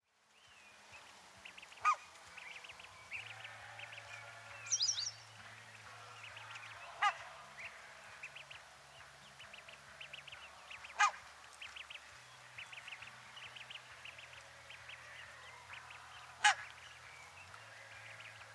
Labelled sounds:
Barnacle Goose (Branta leucopsis)
- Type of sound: begging call, call
- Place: Örstig, Nyköping Municipality, Södermanland County, Sweden
- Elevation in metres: 0
- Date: 2022-06-05